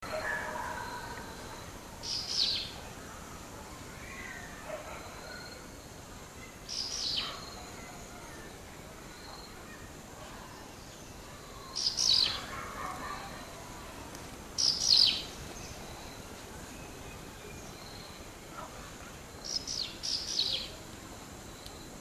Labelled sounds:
Madagascar Wagtail (Motacilla flaviventris)
- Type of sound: call
- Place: Lac Le Carat, Ambatofotsy, 20kms South of Antananarivo, Madagascar
- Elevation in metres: 1270
- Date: 2012-01-24